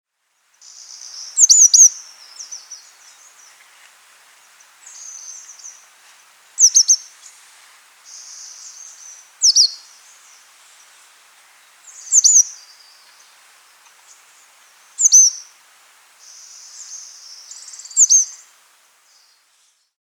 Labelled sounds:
Rufous-vented Yuhina (Yuhina occipitalis)
- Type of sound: call
- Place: Sengor, Bhutan
- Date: 2003-04-11